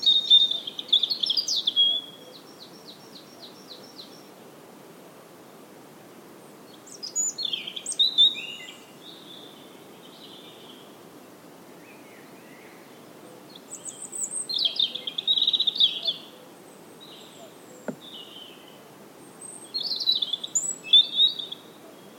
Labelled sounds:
European Robin (Erithacus rubecula)
- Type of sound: song